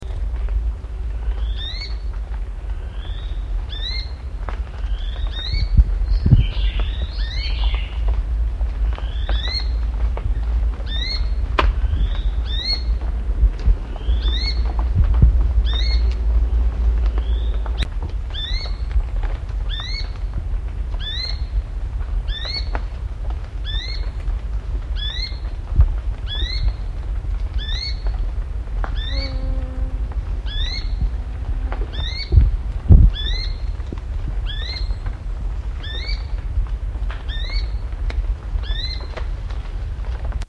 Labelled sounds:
Rufous Spinetail (Synallaxis unirufa)
- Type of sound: call
- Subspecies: unirufa
- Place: Mindo area, Ecuador
- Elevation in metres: 1800
- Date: 1999-10-03 09:30